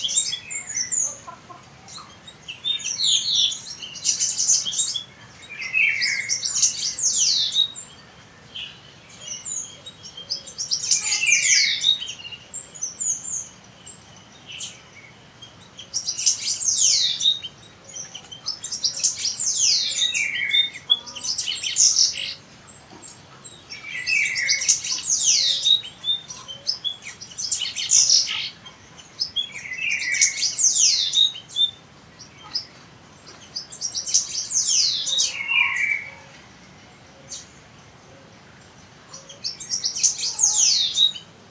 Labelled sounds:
Purple-throated Euphonia (Euphonia chlorotica)